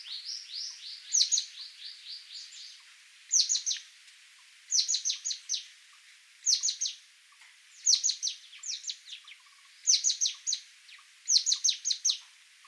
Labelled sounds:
Mountain Bulbul (Ixos mcclellandii)
- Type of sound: call
- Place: Kaeng Krachan National Park, Panoenthung Campsite, Km 30-32, Phetchaburi, Thailand
- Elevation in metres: 950
- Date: 2015-02-01 15:00